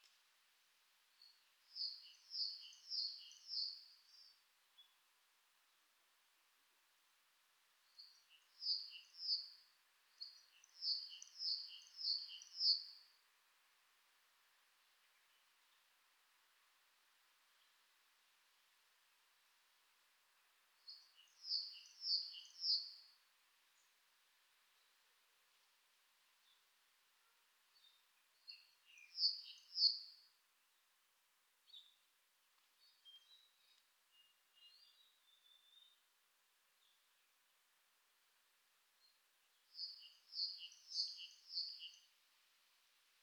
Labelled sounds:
Forest Wagtail (Dendronanthus indicus)
- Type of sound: song